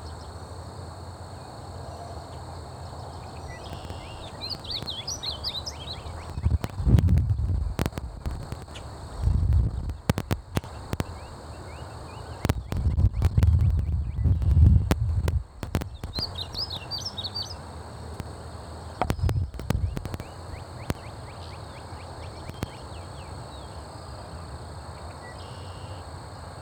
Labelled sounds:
Painted Bunting (Passerina ciris)
- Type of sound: song